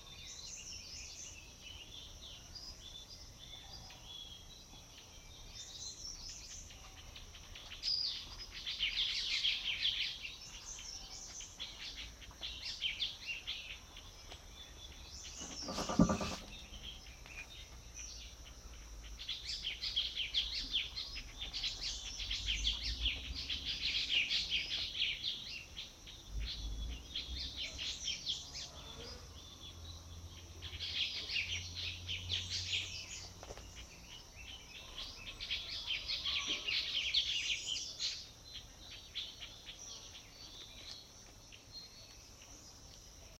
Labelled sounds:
Ashy Drongo (Dicrurus leucophaeus)
- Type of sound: call